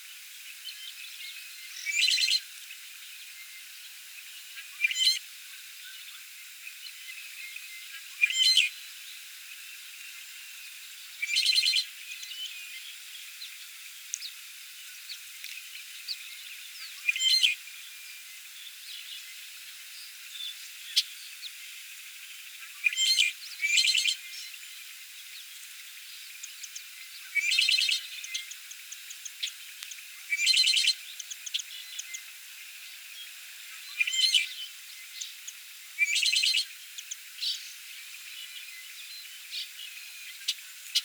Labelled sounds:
Red-winged Blackbird (Agelaius phoeniceus)
- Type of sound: song